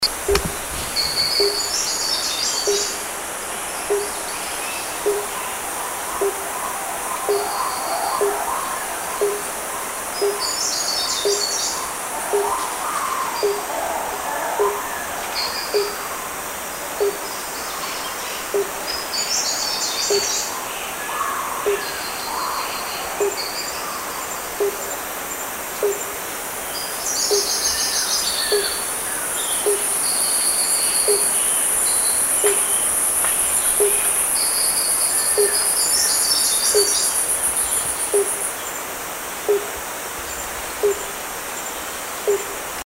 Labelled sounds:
Short-legged Ground Roller (Brachypteracias leptosomus)
- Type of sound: song
- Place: Chez Arol, Masoala NP, Madagascar
- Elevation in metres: 200
- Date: 2013-12-08 11:00